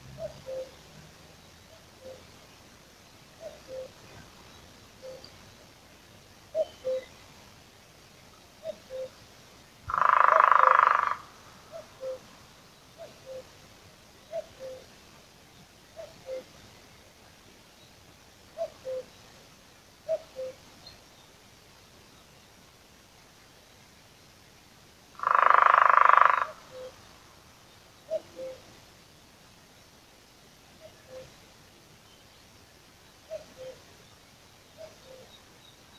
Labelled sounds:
Lesser Spotted Woodpecker (Dryobates minor)
- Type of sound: drumming